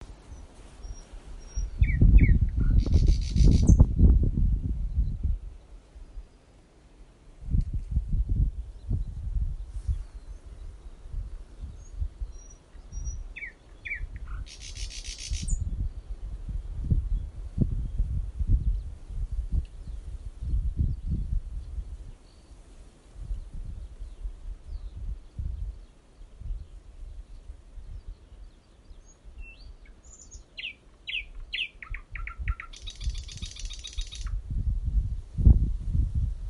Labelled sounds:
Thrush Nightingale (Luscinia luscinia)
- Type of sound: song
- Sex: male
- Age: adult
- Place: Tygelsjö, Malmö Municipality, Skåne län, Sweden
- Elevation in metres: 15
- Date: 2020-05-15 14:00